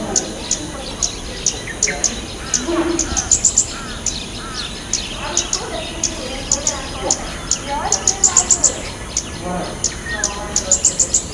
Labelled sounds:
Scarlet-backed Flowerpecker (Dicaeum cruentatum)
- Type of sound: call
- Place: Sungei Buloh Wetland Reserve, Singapore
- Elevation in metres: 10
- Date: 2021-10-23 08:00